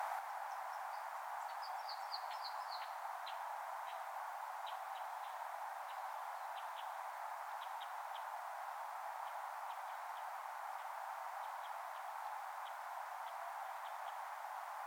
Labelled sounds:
Red Crossbill (Loxia curvirostra)
- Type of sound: call
- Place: Siebentischwald, Augsburg, Bavarian Swabia, Bavaria(katta 1), Germany
- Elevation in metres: 500
- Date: 2016-02-09 10:00
- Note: "call?" -- in mixed forest -- sound was trapped